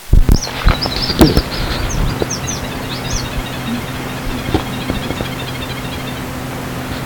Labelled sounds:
Scarlet-bellied Mountain Tanager (Anisognathus igniventris)
- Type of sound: song
- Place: Reserva Pasachoa, Pichincha, Ecuador
- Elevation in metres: 3250
- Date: 1991-02-17